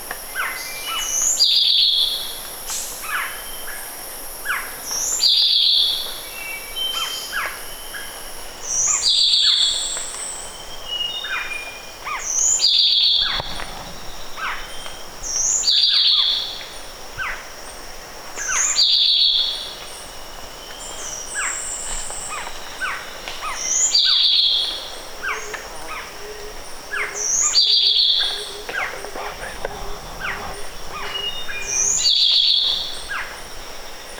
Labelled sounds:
White-breasted Wood Wren (Henicorhina leucosticta)
- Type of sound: call
- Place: Wild Sumaco Lodge, Cantón Archidona, Napo, Ecuador
- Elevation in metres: 1500
- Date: 2024-03-05 16:42